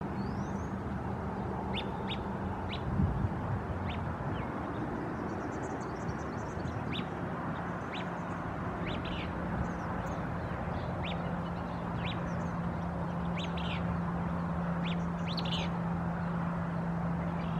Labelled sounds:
Willow Flycatcher (Empidonax traillii)
- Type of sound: call, song
- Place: Kingfisher Point Natural Area (near Fort Collins), Larimer County, Colorado, United States
- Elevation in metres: 1500
- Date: 2019-05-30 12:30
- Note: in willows at pond edge